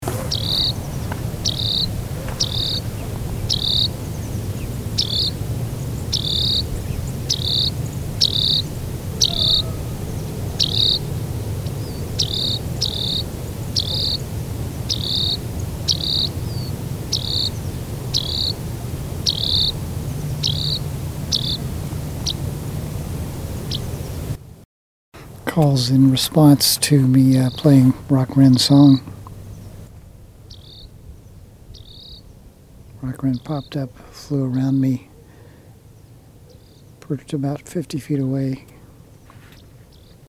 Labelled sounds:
Rock Wren (Salpinctes obsoletus)
- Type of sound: song
- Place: Folsom Lake State Park Peninsula, El Dorado County, California, United States
- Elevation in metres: 140
- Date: 2016-01-03 11:13